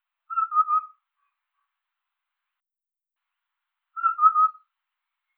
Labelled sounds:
Streak-breasted Scimitar Babbler (Pomatorhinus ruficollis)
- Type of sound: song
- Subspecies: reconditus
- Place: Vườn 12 Con Giáp, Sa Pa, Lào Cai, Vietnam
- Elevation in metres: 1600
- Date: 2023-11-20 09:00